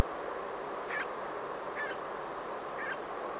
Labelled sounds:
Common Snipe (Gallinago gallinago)
- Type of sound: flight call
- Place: Maarn, Utrechtse Heuvelrug, Utrecht, Netherlands
- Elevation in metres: 10
- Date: 2018-04-03 04:00